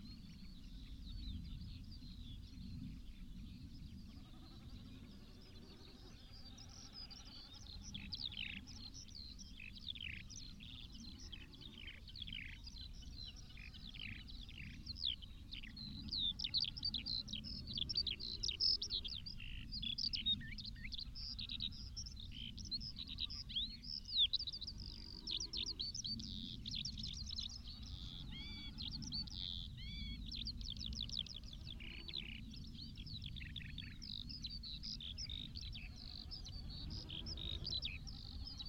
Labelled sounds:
Common Snipe (Gallinago gallinago)